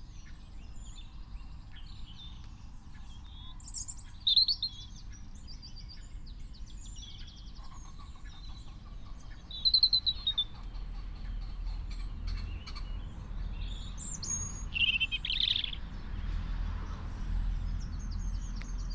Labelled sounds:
European Robin (Erithacus rubecula)
- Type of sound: song